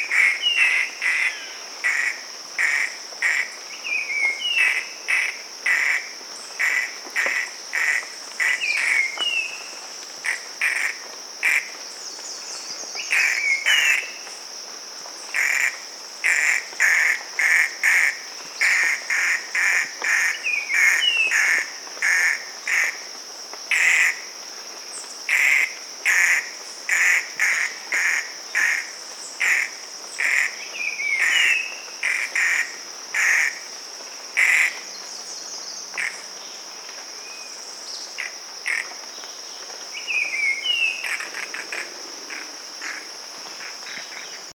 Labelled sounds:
Orange-fronted Barbet (Capito squamatus)
- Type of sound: call